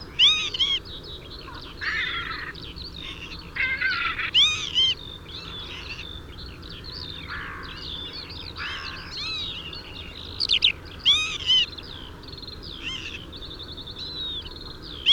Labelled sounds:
Northern Lapwing (Vanellus vanellus)